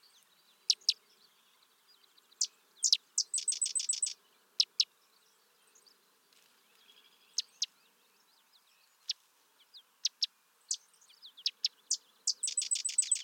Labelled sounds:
Sedge Wren (Cistothorus stellaris)